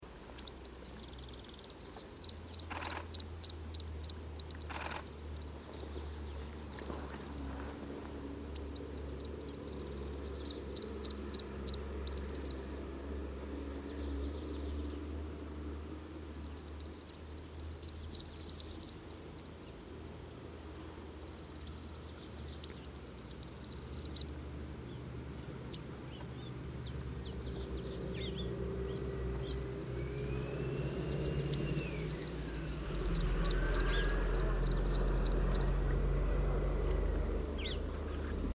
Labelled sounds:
Fire-tailed Sunbird (Aethopyga ignicauda)
- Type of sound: song
- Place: Sela pass area, Arrunachal Pradesh, India
- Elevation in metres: 4000
- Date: 2019-04-25 06:00